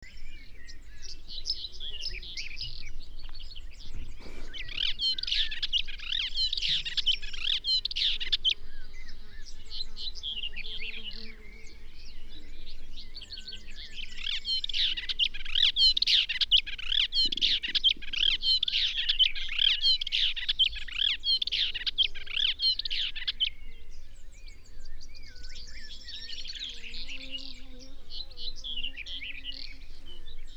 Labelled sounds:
Upcher's Warbler (Hippolais languida)
- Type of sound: song
- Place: Kakheti, Georgia
- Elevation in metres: 750
- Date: 2009-05-24 07:30